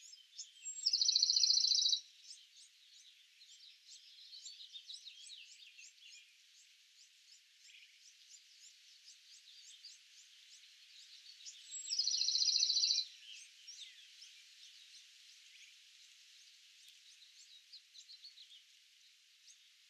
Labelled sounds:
Bewick's Wren (Thryomanes bewickii)
- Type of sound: song